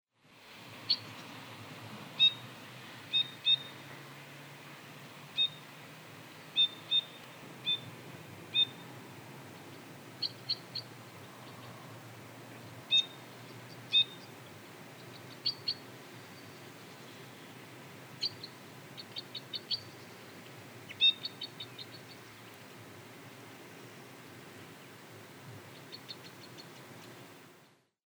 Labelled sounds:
Two-barred Crossbill (Loxia leucoptera)
- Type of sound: flight and trumpet call
- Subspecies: bifasciata
- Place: Ulleråker, Uppsala, Sweden
- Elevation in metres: 50
- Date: 2011-07-27 10:10